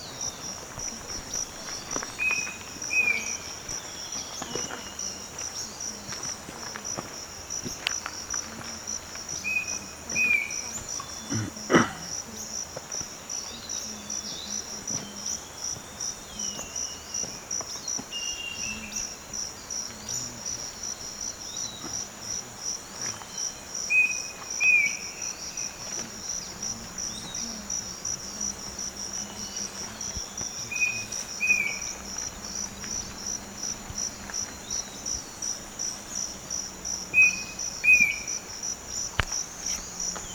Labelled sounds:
Chestnut-backed Antbird (Poliocrania exsul)
- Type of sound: song